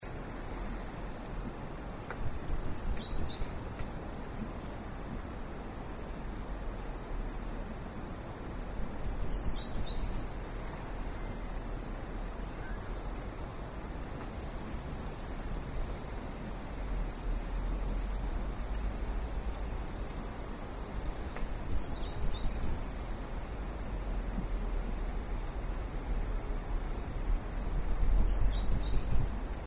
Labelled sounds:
Black-crowned White-eye (Zosterops atrifrons)
- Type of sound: song
- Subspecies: atrifrons
- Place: Sulawesi: above Poo Po near Kotamobagu, Indonesia
- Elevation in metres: 700
- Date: 2011-08-17 17:30